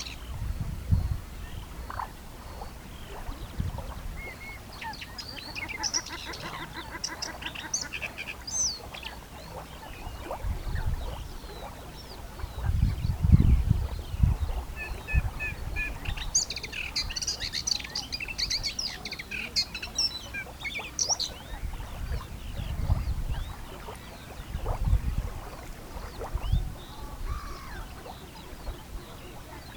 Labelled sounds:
Moustached Warbler (Acrocephalus melanopogon)
- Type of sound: song